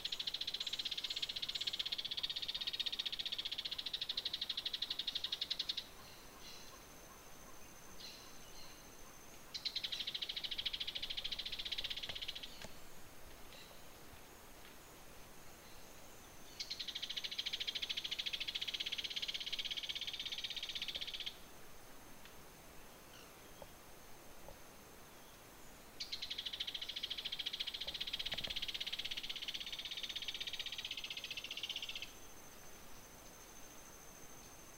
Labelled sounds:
Trilling Gnatwren (Ramphocaenus melanurus)
- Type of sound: call